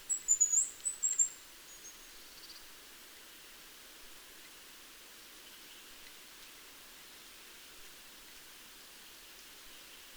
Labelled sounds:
Hazel Grouse (Tetrastes bonasia)
- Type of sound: song